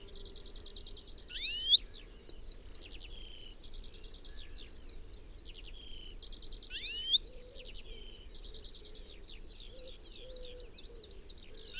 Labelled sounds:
European Goldfinch (Carduelis carduelis)